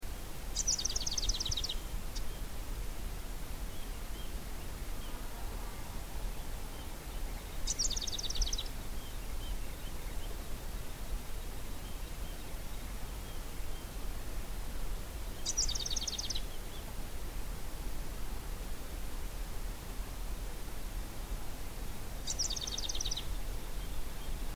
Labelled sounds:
Dusky Sunbird (Cinnyris fuscus)
- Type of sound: call
- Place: Graaff-Reinet, Western District, Eastern Cape, South Africa
- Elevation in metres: 850
- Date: 2016-01-30 06:30